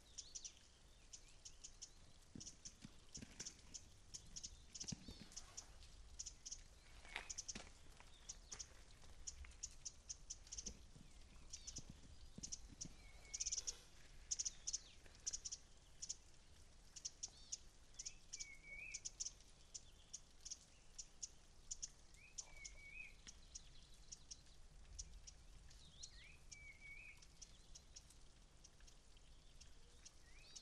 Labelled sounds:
Eurasian Wren (Troglodytes troglodytes)
- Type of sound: call